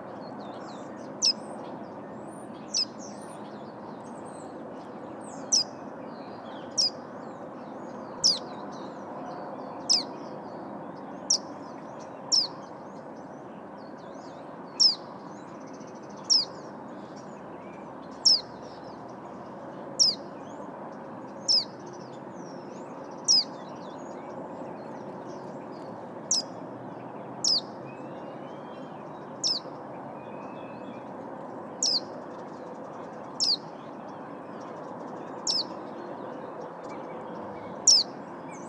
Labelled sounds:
Verdin (Auriparus flaviceps)
- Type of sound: call